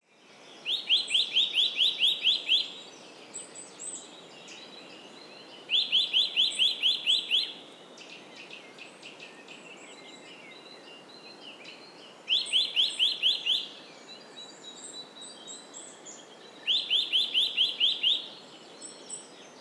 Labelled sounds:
Eurasian Nuthatch (Sitta europaea)
- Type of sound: call, song
- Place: Montfort-sur-Boulzane, Aude, Occitanie, France
- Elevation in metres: 1300
- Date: 2021-05-09 08:55